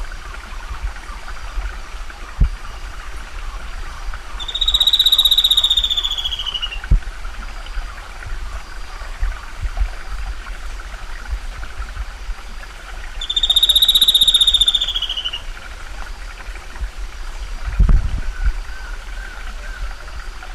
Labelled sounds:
Spot-winged Antbird (Myrmelastes leucostigma)
- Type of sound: song